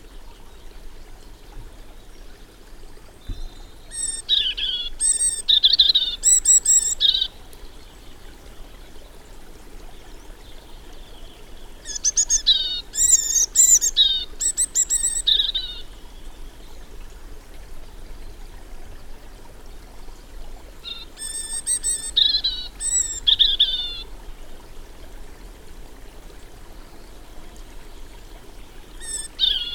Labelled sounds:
European Robin (Erithacus rubecula)